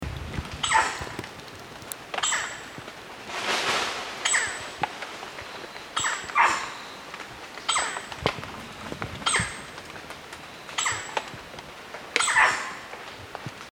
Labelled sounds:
Red-necked Woodpecker (Campephilus rubricollis)
- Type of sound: song
- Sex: male, uncertain
- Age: adult
- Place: Uiramutã, State of Roraima, Brazil
- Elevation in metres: 1600
- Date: 2019-12-13 07:00